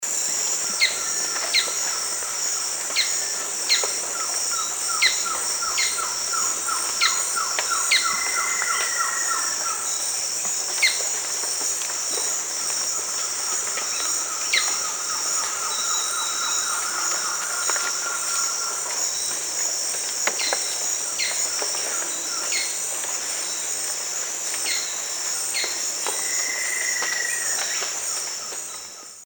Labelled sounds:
Predicted Antwren (Herpsilochmus praedictus)
- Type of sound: call, song
- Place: Humaitá, AM. Sítio Boa Fé, Brazil
- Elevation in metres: 80
- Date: 2003-03-31 09:49